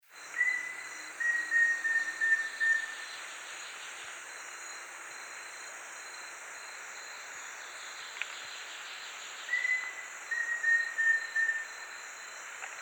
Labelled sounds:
Black-faced Antthrush (Formicarius analis)
- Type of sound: song
- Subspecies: saturatus
- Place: Reserva Rio Claro, Sonson, San Francisco, Antioquia, Colombia
- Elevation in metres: 350
- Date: 2000-09-22 17:21